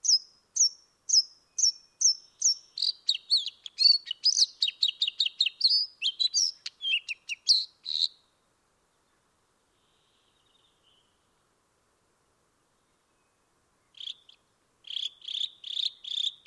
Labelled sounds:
Bluethroat (Luscinia svecica)
- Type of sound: song